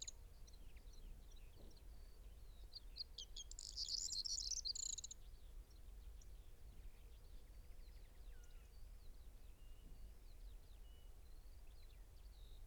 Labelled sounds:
Corn Bunting (Emberiza calandra)
- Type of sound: song